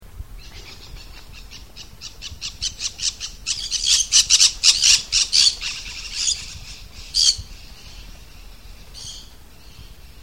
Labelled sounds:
Green-cheeked Parakeet (Pyrrhura molinae)
- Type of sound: flight call
- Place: San Lorenzo; on road Vallegrande - Masicurí, Santa Cruz, Bolivia
- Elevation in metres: 2300
- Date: 1996-09-06 9:08
- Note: At 2300 m